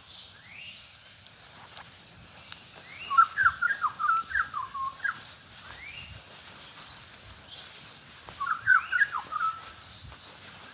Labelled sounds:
Pied Butcherbird (Cracticus nigrogularis)
- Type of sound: dawn song